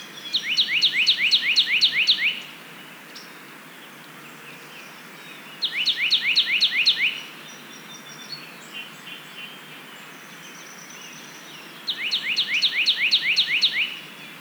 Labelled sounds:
Carolina Wren (Thryothorus ludovicianus)
- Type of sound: song